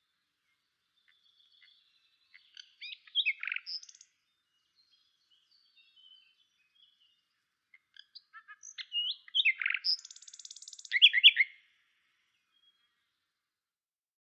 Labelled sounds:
Common Nightingale (Luscinia megarhynchos)
- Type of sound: song